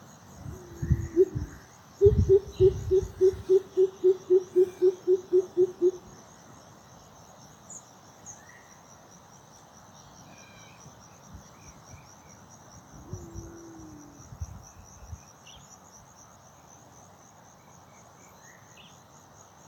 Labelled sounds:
Pheasant Coucal (Centropus phasianinus)
- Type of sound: song
- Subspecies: melanurus
- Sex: male
- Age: adult
- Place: Tiwi, City of Darwin, Northern Territory, Australia
- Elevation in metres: 10
- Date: 2022-10-29 07:08